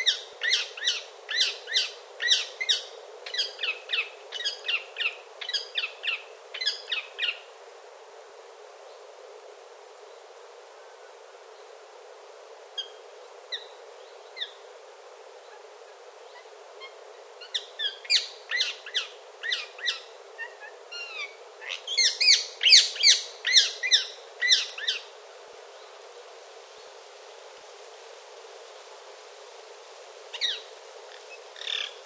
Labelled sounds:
Rose-ringed Parakeet (Psittacula krameri)
- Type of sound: song